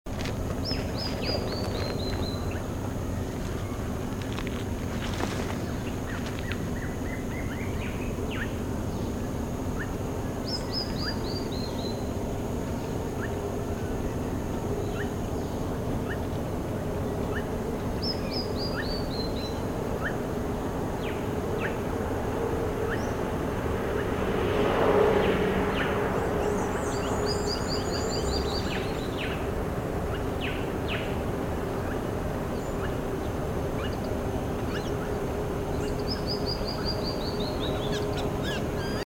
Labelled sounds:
Tropical Gnatcatcher (Polioptila plumbea)
- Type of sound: song
- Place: Cumaribo, Vichada, Colombia
- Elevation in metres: 110
- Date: 2008-10-10 07:30
- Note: Song Male